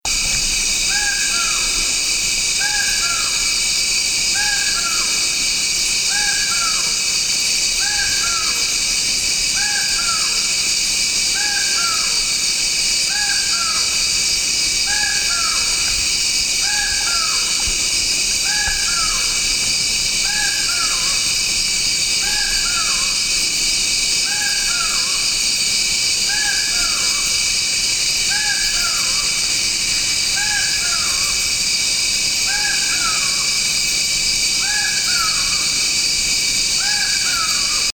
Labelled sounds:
Laughing Falcon (Herpetotheres cachinnans)
- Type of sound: call, song
- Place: south of Filadelfia, Manuripi, Departamento de Pando, Bolivia
- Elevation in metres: 260
- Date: 2019-08-19 19:10
- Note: probably a Forest-Falcon but we could not find out which one